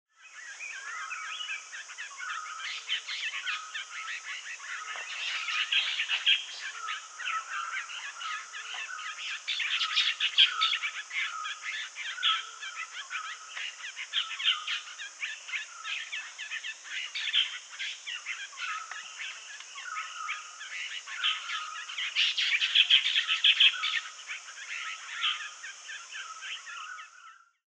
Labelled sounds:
Square-tailed Bulbul (Hypsipetes ganeesa)
- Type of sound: chattering
- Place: Kitulgala Kelani Forest reserve, Sri Lanka
- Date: 2016-03-20 17:00